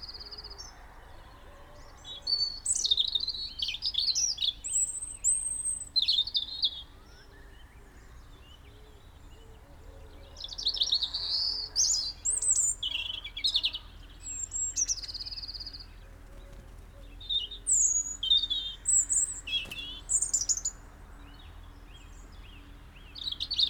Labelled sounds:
European Robin (Erithacus rubecula)
- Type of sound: song